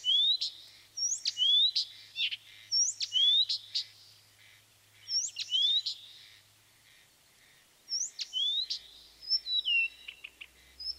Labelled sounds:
Blyth's Reed Warbler (Acrocephalus dumetorum)
- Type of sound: song